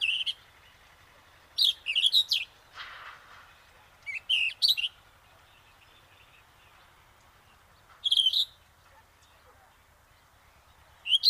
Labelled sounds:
Rufous-tailed Scrub Robin (Cercotrichas galactotes)
- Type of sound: song